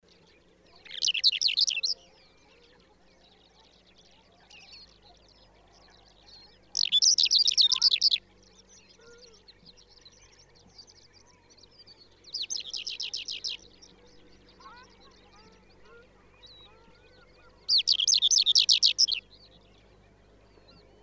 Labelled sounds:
Asian Short-toed Lark (Alaudala cheleensis)
- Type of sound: song
- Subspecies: cheleensis
- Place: Terkhiin Tsagaan Nuur, Mongolia
- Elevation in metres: 2100
- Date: 2013-06-09 4:10